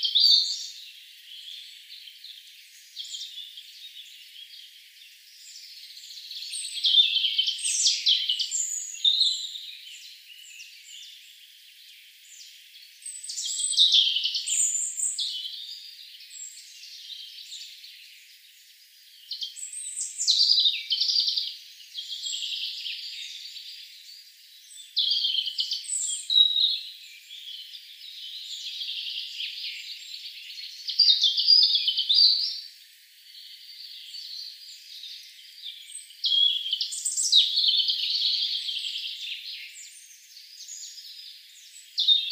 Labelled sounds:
European Robin (Erithacus rubecula)
- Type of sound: song